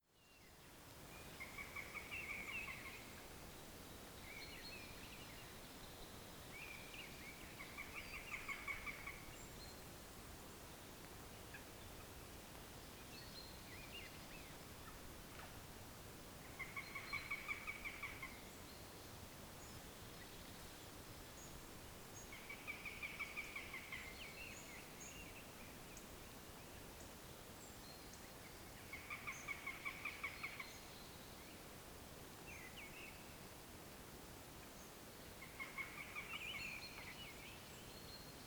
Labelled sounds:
Eurasian Jay (Garrulus glandarius)
- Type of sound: call, imitation
- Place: Naturpark Stromberg-Heuchelberg, Baden-Württemberg, Germany
- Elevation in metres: 380
- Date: 2017-02-18 12:15
- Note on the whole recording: Mimicking Northern Goshawk; occasionally other soft calls. No alarm situation. Mixed forest